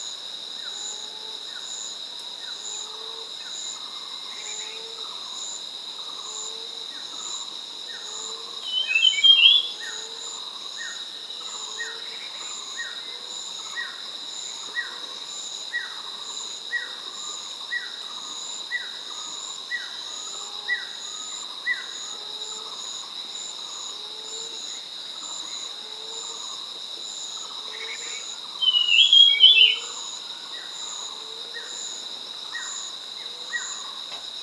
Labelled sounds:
Common Emerald Dove (Chalcophaps indica)
- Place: Taiwan, Taitung County, Taiwan Province
- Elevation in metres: 150
- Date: 2021-05-21 06:00